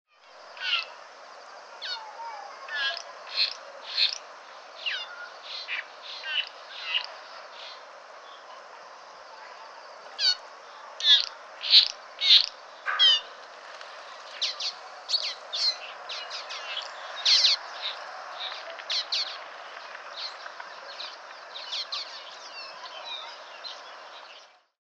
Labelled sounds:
Lesser Striped Swallow (Cecropis abyssinica)
- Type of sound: song and call
- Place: Area north of Kasama, Northern Province, Zambia
- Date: 2016-09-16 17:00